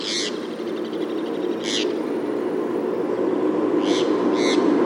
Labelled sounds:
Jandaya Parakeet (Aratinga jandaya)
- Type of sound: call
- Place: Tamandaré, Tamandaré, Pernambuco, Brazil
- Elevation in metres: 10
- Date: 2017-03-13 08:30